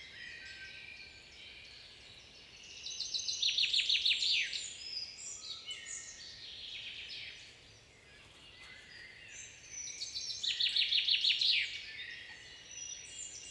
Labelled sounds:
Common Chaffinch (Fringilla coelebs)
- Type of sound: song